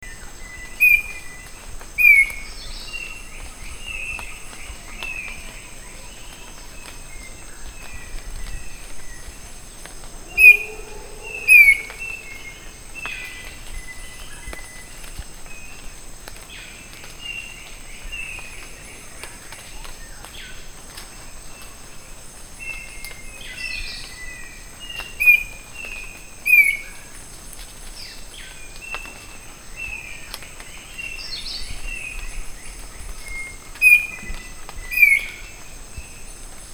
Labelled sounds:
Chestnut-backed Antbird (Poliocrania exsul)
- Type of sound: song
- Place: Barrigones, Provincia de Puntarenas, Costa Rica
- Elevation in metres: 40
- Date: 2016-01-07 08:00